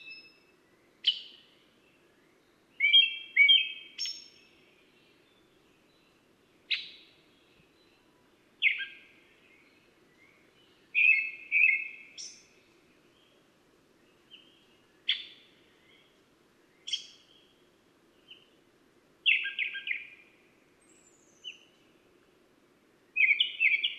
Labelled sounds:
Black Thrush (Turdus infuscatus)
- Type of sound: song